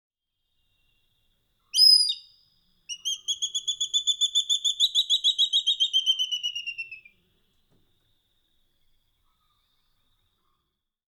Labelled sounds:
Water Thick-knee (Burhinus vermiculatus)
- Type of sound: song
- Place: Manyeleti Game Reserve, South Africa
- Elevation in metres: 360
- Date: 2023-08-31 04:30